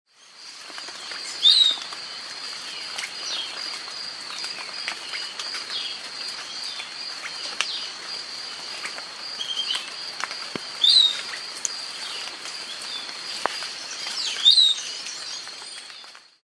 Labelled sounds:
Piratic Flycatcher (Legatus leucophaius)
- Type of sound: song
- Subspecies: leucophaius
- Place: Palanda, Zamora Chinchipe, Ecuador
- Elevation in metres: 1300
- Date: 2016-02-23 09:00